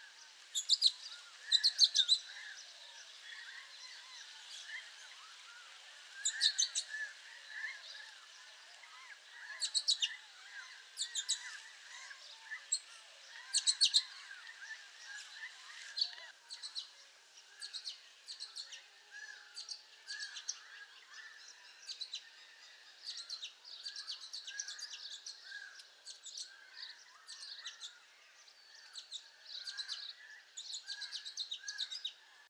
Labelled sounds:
House Finch (Haemorhous mexicanus)
- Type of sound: call